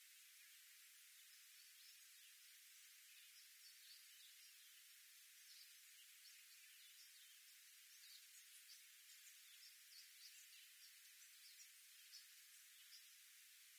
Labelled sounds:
White-eyed Slaty Flycatcher (Melaenornis fischeri)
- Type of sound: song
- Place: Enashipai, Karagita, Nakuru County, Kenya
- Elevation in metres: 1900
- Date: 2015-10-13 11:30